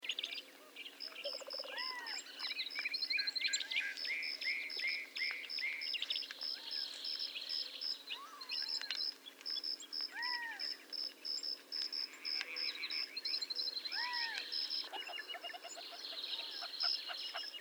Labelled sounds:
Lesser Nighthawk (Chordeiles acutipennis)
- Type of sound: call, song
- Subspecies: texensis
- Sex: male, uncertain
- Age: adult
- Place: Whitewater Draw WA, near McNeal, Cochise Co, Arizona, United States
- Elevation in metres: 1200
- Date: 2020-05-10 05:15
- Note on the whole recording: one call at start at 0:01 as one returned to a singing/roosting/nesting area, then quiet calls after 0:14 from two then three in chasing flight; then a segment of one to three birds in low chasing flight, just at shrub-top level, but some of this has some vocalizations from birds that have gone down; last segment is one short song from the ground; interval shortened at 0:47 by 19 seconds and 3:33 by 30 seconds to remove partial annotations; overall great stuff but at very low volume for most of it, loudest 1:40 to 2:15 or so, and one of the rare times I don't love a Mockingbird